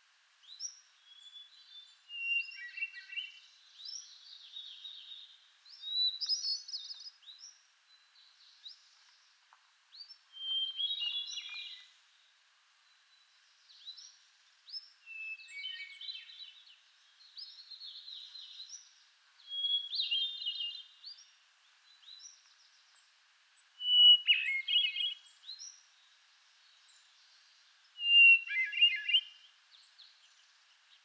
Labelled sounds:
Hermit Thrush (Catharus guttatus)
- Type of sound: song